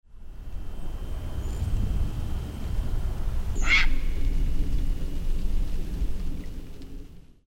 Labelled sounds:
Grey Heron (Ardea cinerea)
- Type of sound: call
- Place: Kalvebod Fallen, Capital Region of Denmark, Denmark
- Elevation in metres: 0
- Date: 2014-11-07 10:00